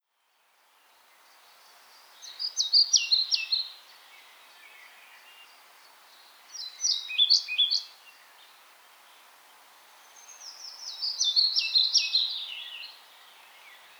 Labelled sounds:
European Pied Flycatcher (Ficedula hypoleuca)
- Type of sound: song
- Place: Hullo, Vormsi Parish, Lääne maakond, Estonia
- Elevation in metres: 10
- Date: 2021-05-22 19:00